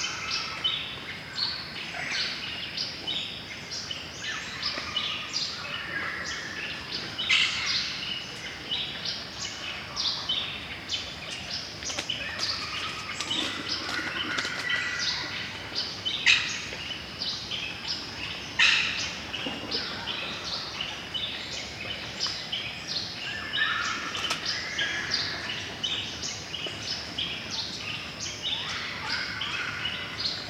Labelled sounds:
Yellow-throated Sparrow (Gymnoris xanthocollis)
- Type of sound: song
- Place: Bardiya National Park, Bardiya, Lumbini Province, Nepal
- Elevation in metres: 170
- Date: 2023-02-27 08:30